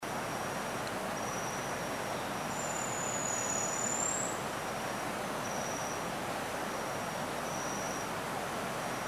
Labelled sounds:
Golden-crowned Spadebill (Platyrinchus coronatus)
- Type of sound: song
- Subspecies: superciliaris
- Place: Pichincha: Río Guaycuyacu, Ecuador
- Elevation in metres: 700
- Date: 2004-07-06 09:45